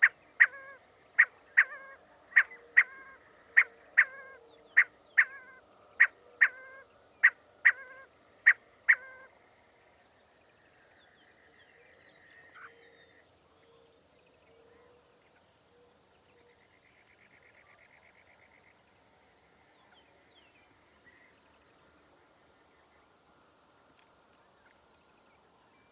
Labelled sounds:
Scaled Quail (Callipepla squamata)